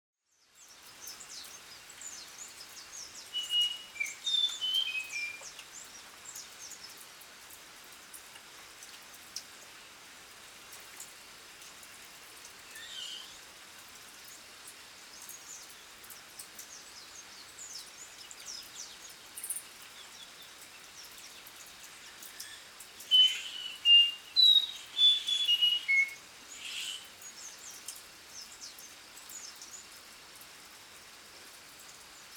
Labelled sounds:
Lesser Ground Robin (Amalocichla incerta)
- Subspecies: brevicauda